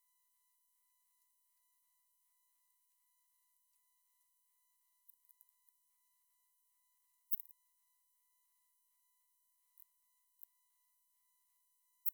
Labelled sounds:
Mediterranean Katydid (Phaneroptera nana)